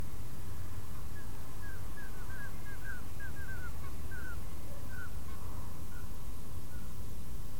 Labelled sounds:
Common Scoter (Melanitta nigra)
- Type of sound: flight call, nocturnal flight call
- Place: Great Britain (near Hunmanby), North Yorkshire, England, United Kingdom
- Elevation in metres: 60
- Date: 2022-04-09 23:26